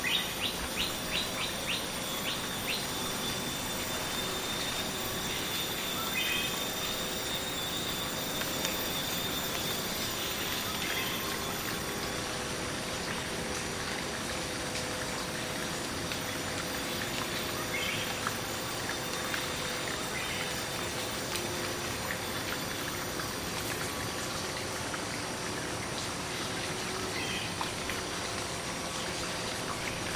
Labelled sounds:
Greater Racket-tailed Drongo (Dicrurus paradiseus)
- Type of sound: call
- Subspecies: platurus
- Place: Central Catchment Nature Reserve, Singapore
- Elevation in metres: 60
- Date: 2013-08-12 09:00